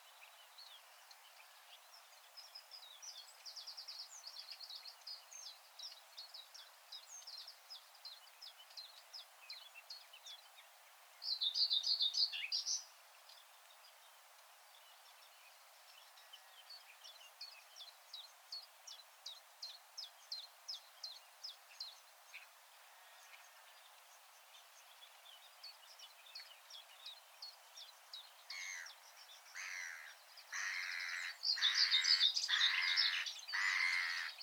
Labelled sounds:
Common Whitethroat (Curruca communis)